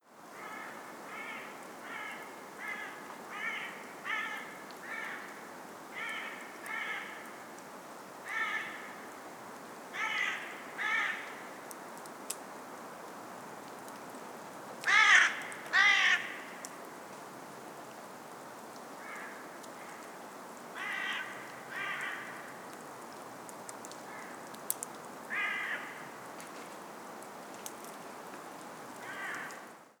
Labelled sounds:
Carrion Crow (Corvus corone)
- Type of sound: nocturnal flight call
- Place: Rivel, Aude, Occitanie, France
- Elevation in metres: 1000
- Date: 2021-03-21 00:30
- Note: High-pass filtered (500Hz, 6dB). d100 + em172 clippy stereo